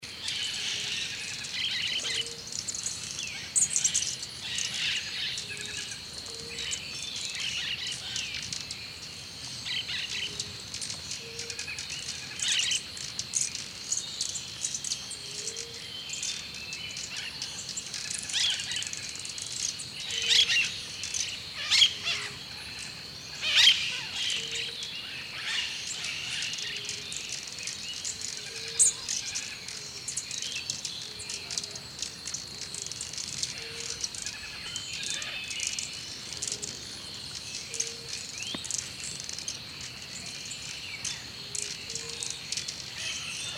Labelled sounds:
Lesser Violetear (Colibri cyanotus)
- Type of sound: call
- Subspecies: cyanotus
- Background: Automolus rufipectus (song), Aratinga wagleri (calls), Geotrygon linearis (song), Turdus flavipes (song), Henicorhina (song)
- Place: Magdalena: San Lorenzo ridge, Sierra Nevada de Santa Marta, Colombia
- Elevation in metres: 1410
- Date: 2007-02-24 06:18
- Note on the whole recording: Edge of clearing in humid forest with coffee. Krabbe (2008) cut 4. Tape reference: A 417-432